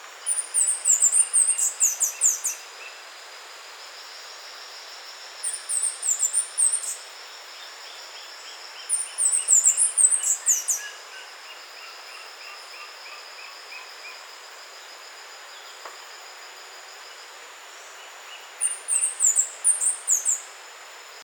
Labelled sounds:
Band-tailed Barbthroat (Threnetes ruckeri)
- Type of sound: song